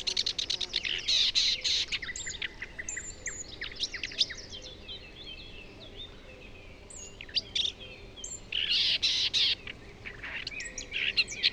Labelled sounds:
Red-backed Shrike (Lanius collurio)
- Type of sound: song